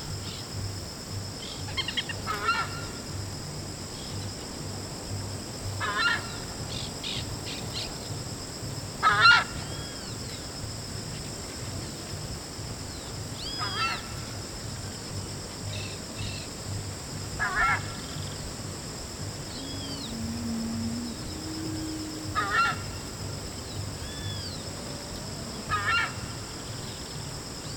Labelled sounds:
Southern Screamer (Chauna torquata)
- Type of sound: song